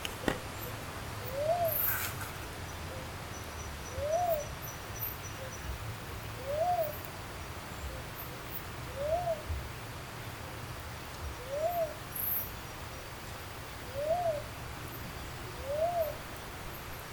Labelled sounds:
Philippine Cuckoo-Dove (Macropygia tenuirostris)
- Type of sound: call
- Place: Mt Majda As Panay, Philippines
- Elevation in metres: 1114
- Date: 2018-04-28 16:30